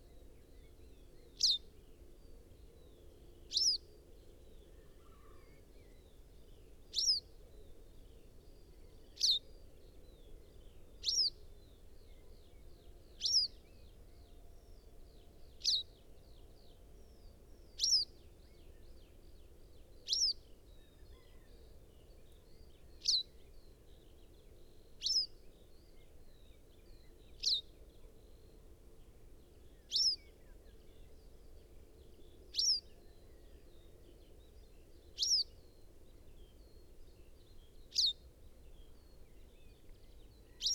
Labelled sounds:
Western Yellow Wagtail (Motacilla flava)